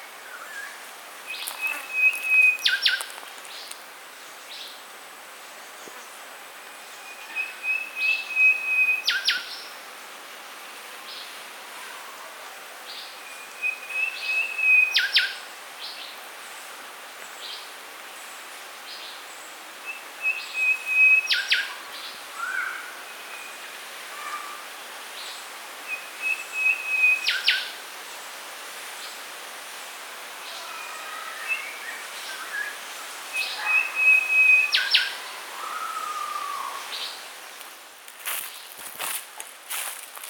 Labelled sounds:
Mangrove Whistler (Pachycephala cinerea)
- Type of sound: call